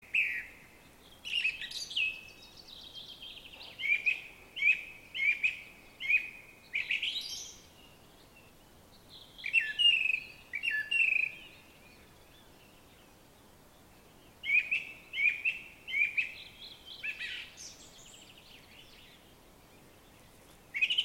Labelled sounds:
Song Thrush (Turdus philomelos)
- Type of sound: song
- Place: Furnes, Hosbjor, county of Hedmark, Norway
- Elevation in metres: 420
- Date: 2012-04-21